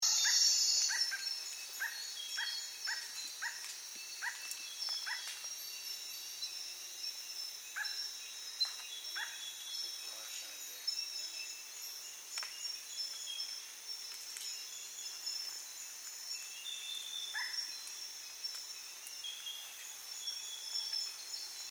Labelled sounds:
Rufous Potoo (Nyctibius bracteatus)
- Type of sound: call
- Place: ZF3, Km 41, Manaus, Brazil
- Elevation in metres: 130
- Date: 2015-09-11 05:00
- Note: Response to playback from an unseen bird (probably 5-7m up) in mid-story of terra firme forest predawn